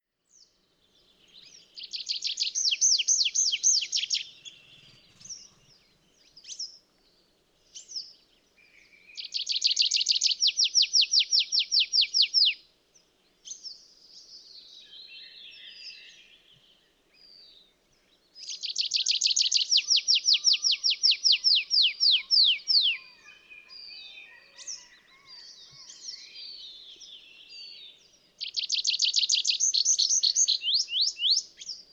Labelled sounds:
Tree Pipit (Anthus trivialis)
- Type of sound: song
- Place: Stensjön, Bjuråker, Hälsingland, Sweden
- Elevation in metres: 340
- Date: 2020-05-22 03:59
- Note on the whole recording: Recorded: General observations: Some birches on a mire close to a lake. Tree Pipit singing from a branch. Song flight at the end pf the recording. Other distinguishable species: Sound classification and rendering: Svensson, Mullarney and Zetterström, 2009, Collins Bird Guide, Second Edition, HarperCollinsPublishers Recording equipment: Dodotronic Hi-sound Stereo AOL Parabolic Microphone, Olympus LS-P4 Recorder